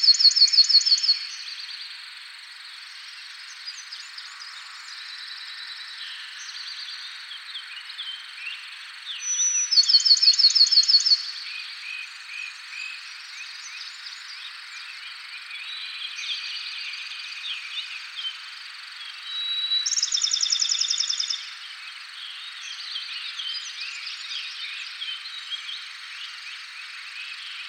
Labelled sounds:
Bachman's Sparrow (Peucaea aestivalis)
- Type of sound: song